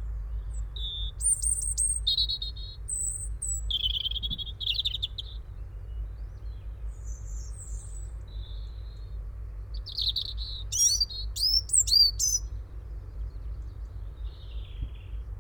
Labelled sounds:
European Robin (Erithacus rubecula)
- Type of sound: song